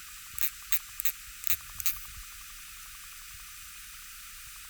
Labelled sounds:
Similar Bright Bush-cricket (Poecilimon propinquus)
- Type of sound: calling song
- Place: Evvoia, Gymnon, oestl. Halkis, Greece
- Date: 1980-06-21